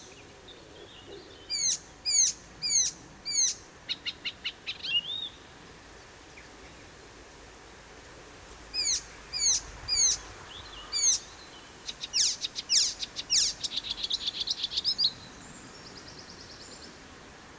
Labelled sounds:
Icterine Warbler (Hippolais icterina)
- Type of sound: song